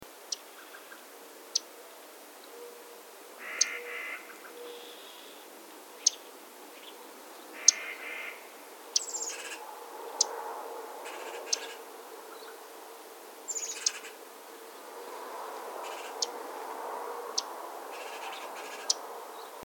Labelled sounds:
Black-throated Grey Warbler (Setophaga nigrescens)
- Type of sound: call
- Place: Broad Canyon, San Miguel Co., Colorado, United States
- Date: 2007-05-29 11:15
- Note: calls while agitated